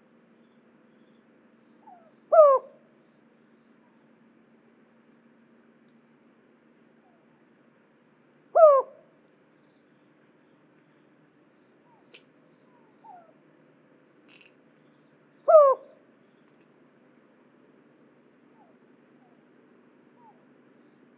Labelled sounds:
Collared Scops Owl (Otus lettia)
- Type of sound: song